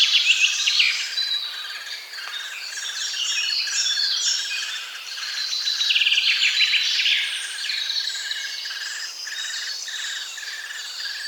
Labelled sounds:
Great Spotted Woodpecker (Dendrocopos major)
- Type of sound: begging call